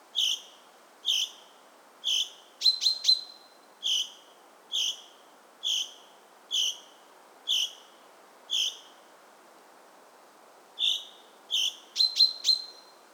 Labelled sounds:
Common Chaffinch (Fringilla coelebs)